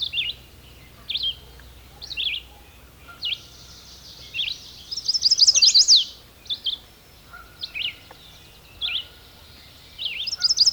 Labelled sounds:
Chestnut-sided Warbler (Setophaga pensylvanica)
- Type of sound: song